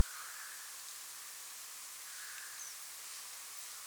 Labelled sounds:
Tree Pipit (Anthus trivialis)
- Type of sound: flight call
- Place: Maarn, Utrechtse Heuvelrug, Utrecht, Netherlands
- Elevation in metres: 10
- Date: 2019-05-18 00:30